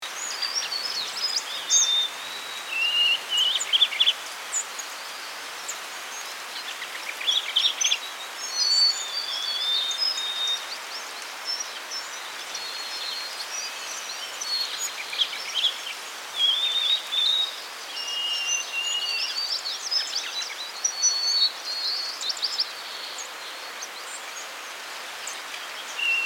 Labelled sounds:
Harris's Sparrow (Zonotrichia querula)
- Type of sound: call, song
- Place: DeSoto National Wildlife Refuge, Harrison, Iowa, United States
- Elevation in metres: 300
- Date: 2013-04-03 11:10
- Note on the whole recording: Singing from relatively dense (but still leafless) scrub along refuge roadway. Many Z. querula were seen here (as were Spizella arborea), but I was not able to observe which birds were vocalizing. The quavering whistles are from Harris's Sparrow, and I believe that the vast majority of other vocalizations are also from this species. Overcast and very windy. Recorded with Olympus LS-10S and Sennheiser ME66. Filtered low frequencies lightly